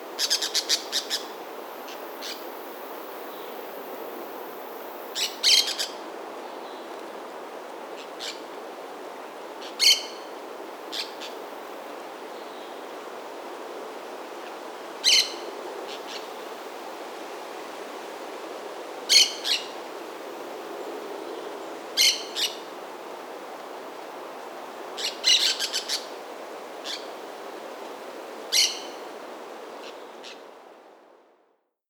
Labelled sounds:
Orange-chinned Parakeet (Brotogeris jugularis)
- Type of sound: call